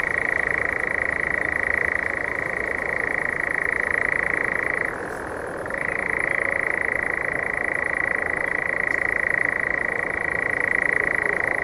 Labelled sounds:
European Nightjar (Caprimulgus europaeus)
- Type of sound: song